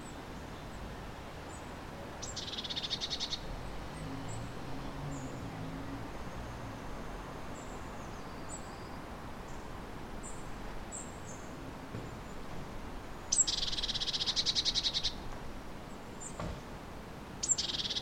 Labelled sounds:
Eurasian Blue Tit (Cyanistes caeruleus)
- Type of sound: call